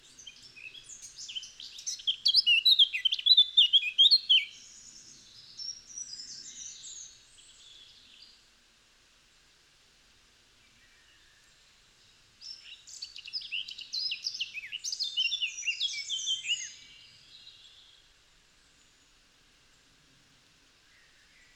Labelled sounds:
Eurasian Blackcap (Sylvia atricapilla)
- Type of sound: song
- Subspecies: atricapilla
- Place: Bonrepos, Hautes-Pyrénées, Occitanie, France
- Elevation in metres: 500
- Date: 2019-05-20 08:00
- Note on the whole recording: wildtronics mono amplified tascam dr05 oak forest between crops